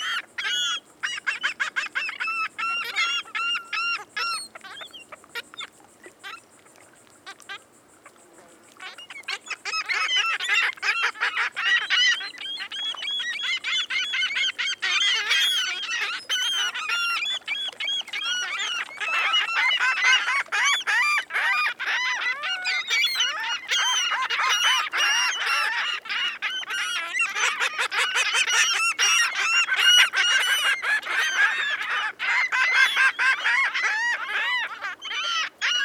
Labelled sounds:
Laughing Gull (Leucophaeus atricilla)
- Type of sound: call